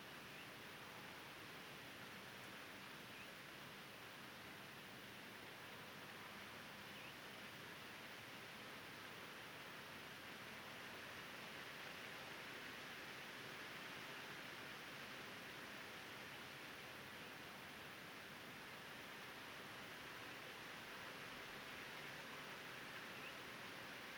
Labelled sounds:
Spotted Redshank (Tringa erythropus)